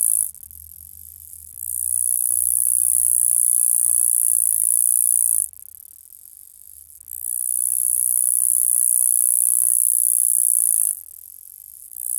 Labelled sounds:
Heath Bushcricket (Gampsocleis glabra)
- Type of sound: calling song